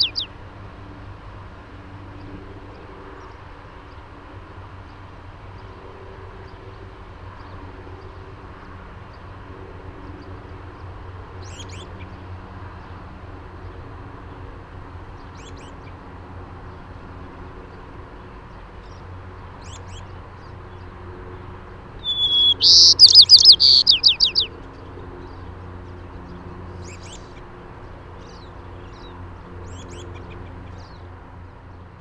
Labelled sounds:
White-crowned Sparrow (Zonotrichia leucophrys)